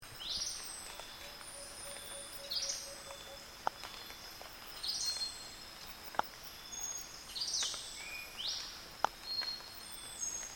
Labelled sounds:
Olive-backed Flowerpecker (Prionochilus olivaceus)
- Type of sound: call
- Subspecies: olivaceus
- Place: Mindanao; Zamboanga, Pasonanca Watershed Reserve, Cabonegro, Philippines
- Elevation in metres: 650
- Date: 2009-12-11
- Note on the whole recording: Previously published on AVoCet as AV10967. Certainty: 100%. ID determined by: not specifically indicated; recordist normally sees birds recorded and indicates if any question. GPS: estimate from Google Earth